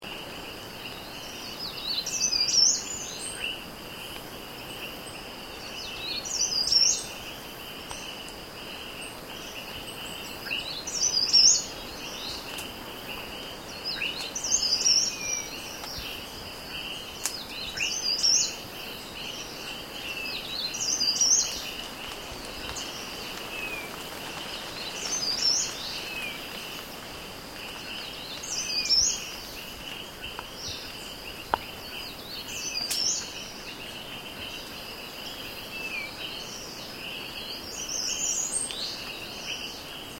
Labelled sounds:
Negros Leaf Warbler (Phylloscopus nigrorum)
- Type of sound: song
- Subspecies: nigrorum
- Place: Negros; Mt. Canlaon, Philippines
- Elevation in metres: 1150
- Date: 2010-05-06
- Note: Previously published on AVoCet as AV10814. Certainty: 100%. ID determined by: not specifically indicated; recordist normally sees birds recorded and indicates if any question. GPS: estimate from Google Earth